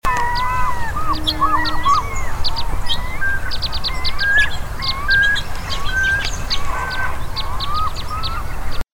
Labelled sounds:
Red Crossbill (Loxia curvirostra)
- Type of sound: flight call
- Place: Rocky Point Bird Observatory, Metchosin, Vancouver Island, BC, Canada
- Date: 2012-07-24 08:00